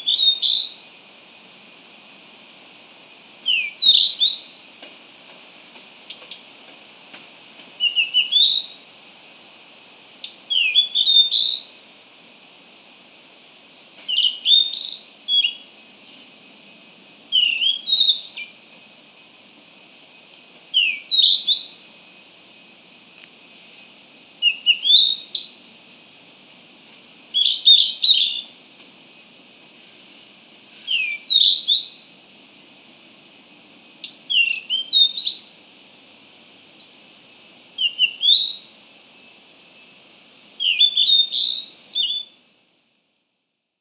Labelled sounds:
Blue-and-white Flycatcher (Cyanoptila cyanomelana)
- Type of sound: song